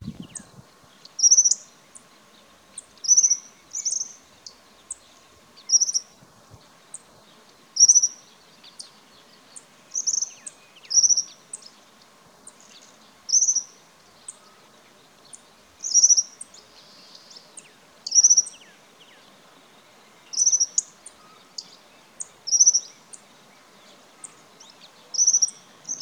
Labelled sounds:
Tropical Kingbird (Tyrannus melancholicus)
- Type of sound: song
- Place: Patagones, Buenos Aires, Argentina
- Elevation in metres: 10
- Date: 2018-01-01 10:00